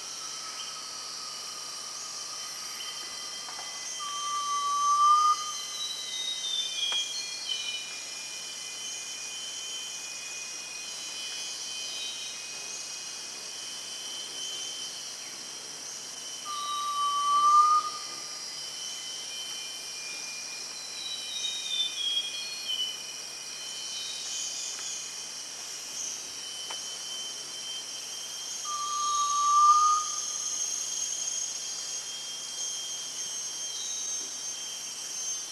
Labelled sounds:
Garnet Pitta (Erythropitta granatina)
- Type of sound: song